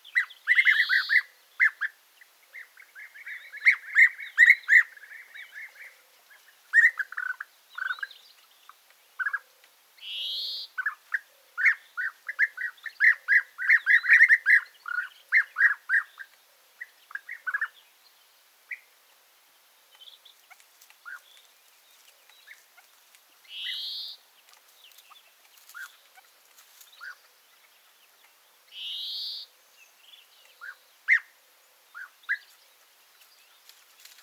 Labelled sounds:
European Bee-eater (Merops apiaster)